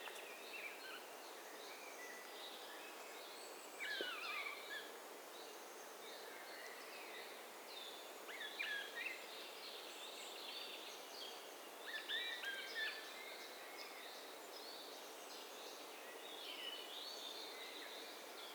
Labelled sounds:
Common Blackbird (Turdus merula)